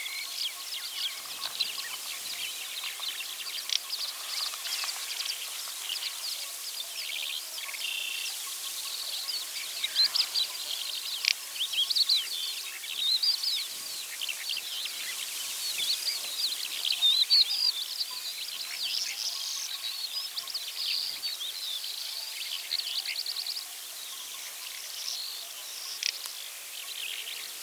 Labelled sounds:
Little Bustard (Tetrax tetrax)
- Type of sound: song